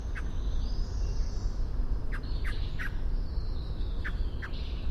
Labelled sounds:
Rufous-backed Thrush (Turdus rufopalliatus)
- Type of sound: call
- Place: La cantera Oriental REPSA CU Mexico DF, Mexico
- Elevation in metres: 2300
- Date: 2016-03-16 07:00